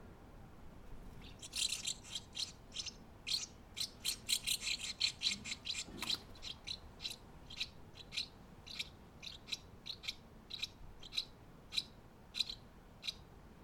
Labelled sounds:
Common House Martin (Delichon urbicum)
- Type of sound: begging call
- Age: adult, nestling
- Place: Det Grå Fyr, Skagen, Frederikshavn Municipality, Nordjylland, Denmark
- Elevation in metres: 0
- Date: 2022-08-10 08:15
- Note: Nestlings begging in nest and getting fed by adults